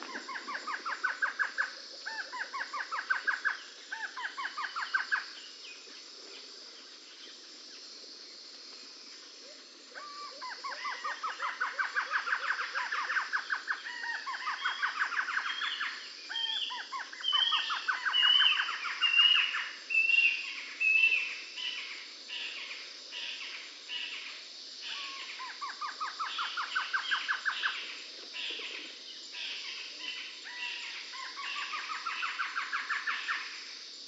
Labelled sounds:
Biak Paradise Kingfisher (Tanysiptera riedelii)
- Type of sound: song
- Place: Oridek, Kabupaten Biak Numfor, Papua, Indonesia
- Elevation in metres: 70
- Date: 2017-09-25 14:30